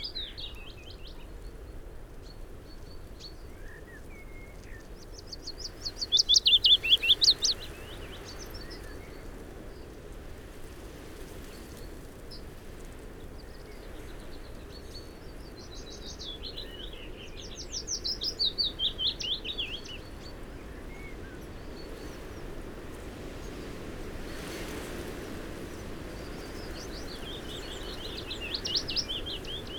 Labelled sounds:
Willow Warbler (Phylloscopus trochilus)
- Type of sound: song